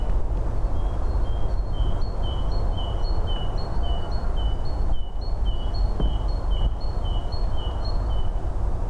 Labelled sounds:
Great Tit (Parus major)
- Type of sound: song
- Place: WANNE Eglise (near Trois-Ponts), Liège, Région Wallonne, Belgium
- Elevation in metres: 480
- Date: 2023-02-15 11:00